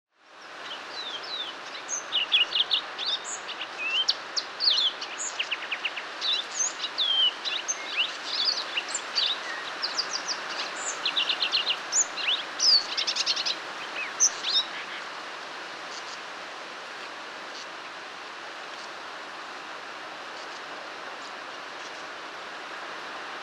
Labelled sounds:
Reichard's Seedeater (Crithagra reichardi)
- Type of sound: song
- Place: Mutinondo Wilderness area, Northern Province, Zambia
- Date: 2016-09-12 11:00